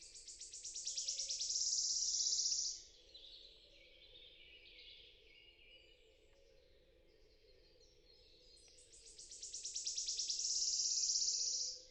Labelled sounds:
Wood Warbler (Phylloscopus sibilatrix)
- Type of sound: song